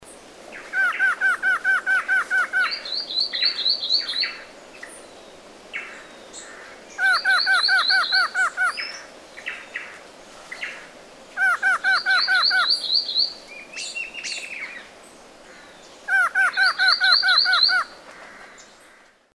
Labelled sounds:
Variable Antshrike (Thamnophilus caerulescens)
- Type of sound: song
- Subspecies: gilvigaster
- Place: Reserva Volta Velha, Itapoá, SC, Brazil
- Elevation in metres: 10
- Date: 2001-07-26 09:53
- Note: Low coastal forest on white sand